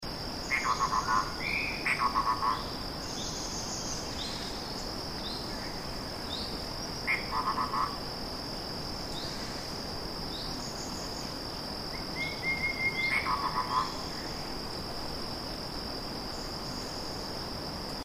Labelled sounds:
Taiwan Scimitar Babbler (Pomatorhinus musicus)
- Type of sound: duet, song
- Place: Qimei, Ruisui Township, Hualien County, Taiwan
- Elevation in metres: 100
- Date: 2012-03-30 08:13
- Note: A song variation like "gwui-gogogo" with one duet